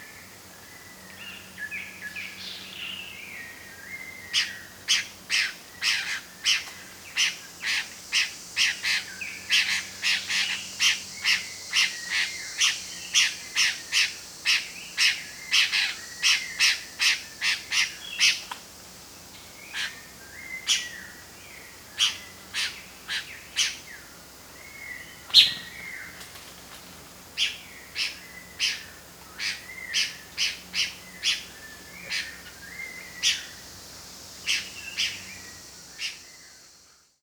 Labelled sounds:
Abbott's Babbler (Malacocincla abbotti)